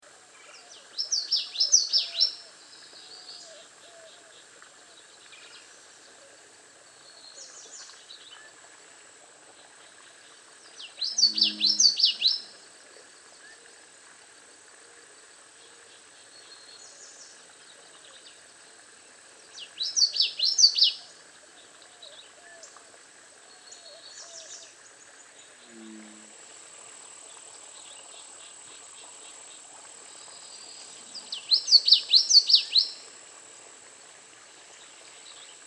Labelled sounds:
Common Yellowthroat (Geothlypis trichas)
- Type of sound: song
- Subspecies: chryseola
- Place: San Bernardino National Wildlife Refuge, Cochise County, Arizona, United States
- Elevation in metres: 1100
- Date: 2022-06-23 07:43